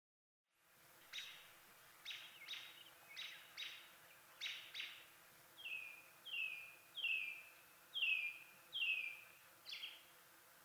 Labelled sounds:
American Robin (Turdus migratorius)
- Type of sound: call, song
- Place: South Fork Road, Portal, Arizona, United States
- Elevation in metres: 1600
- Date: 2013-04-23 09:59